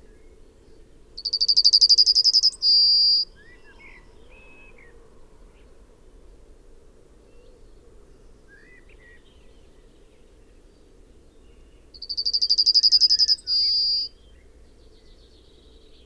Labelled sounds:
Yellowhammer (Emberiza citrinella)
- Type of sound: song